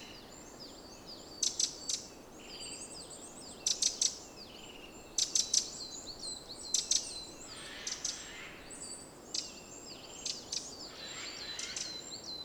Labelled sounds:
Eurasian Wren (Troglodytes troglodytes)
- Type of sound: call